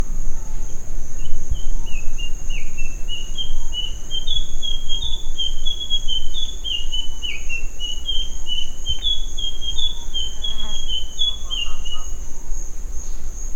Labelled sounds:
Large-billed Gerygone (Gerygone magnirostris)
- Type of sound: song
- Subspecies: rosseliana
- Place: Bwagimogimo, Milne Bay Province, Papua New Guinea
- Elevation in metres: 30
- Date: 2019-09-30 09:30
- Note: Bird in disturbed lowland forest working through upper understory layer near mangroves